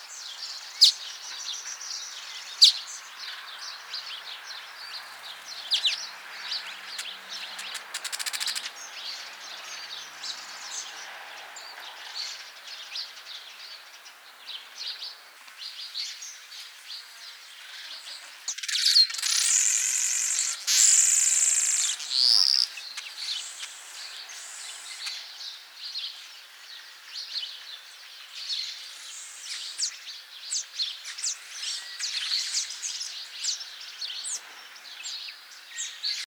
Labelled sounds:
Southern Masked Weaver (Ploceus velatus)